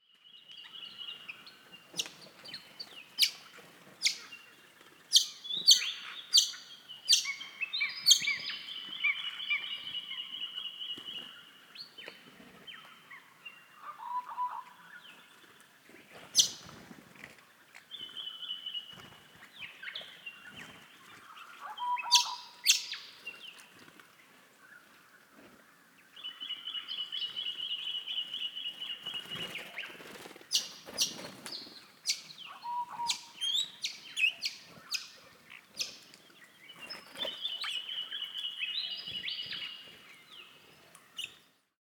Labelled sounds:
White-plumed Honeyeater (Ptilotula penicillata)
- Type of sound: call
- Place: The Pilliga, New South Wales, Australia
- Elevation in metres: 320
- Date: 2020-06-27 08:00